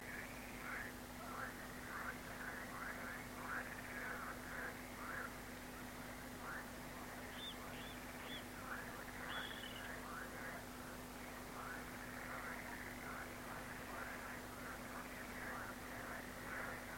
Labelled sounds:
Water Rail (Rallus aquaticus)
- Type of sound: call, nocturnal flight call
- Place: Driel, Overbetuwe, Gelderland, Netherlands
- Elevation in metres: 10
- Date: 2017-06-04 03:30